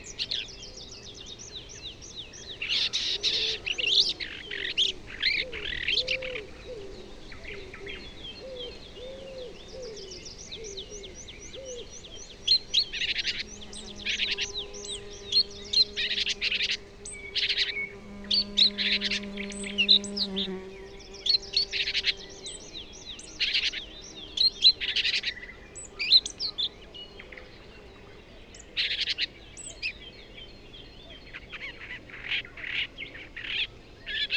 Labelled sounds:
Red-backed Shrike (Lanius collurio)
- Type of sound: song